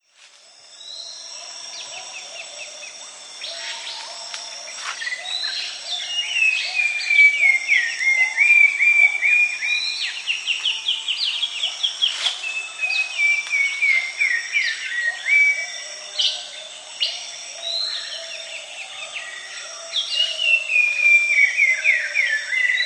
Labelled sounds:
Rufous-crowned Babbler (Malacopteron magnum)
- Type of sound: song
- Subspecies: magnum
- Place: Panti Bird Sanctuary, Johor, Malaysia
- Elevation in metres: 30
- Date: 2019-08-10 07:30